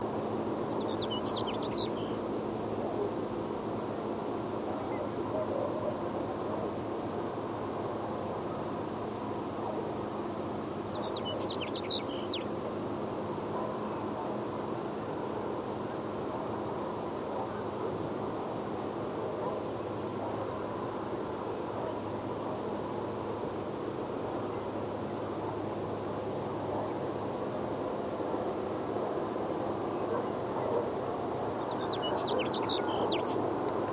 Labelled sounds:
Bell's Sparrow (Artemisiospiza belli)
- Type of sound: song
- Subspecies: canescens
- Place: Nebeker Ranch, north side, Los Angeles County, California, United States
- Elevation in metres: 750
- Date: 2015-02-01 08:20
- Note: Recorded in native desert scrub on the north side of Ave. B near 60th Street West. Equipment: Olympus LS-10, Sennheiser ME62, and a Telinga 22 inch dish. Modifications to the file: cropped